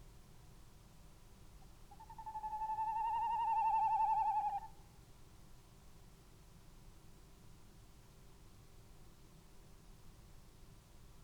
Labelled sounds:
Tawny Owl (Strix aluco)